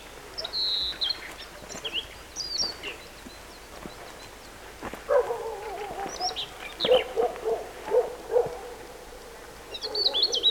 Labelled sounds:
Siberian Rubythroat (Calliope calliope)
- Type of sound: song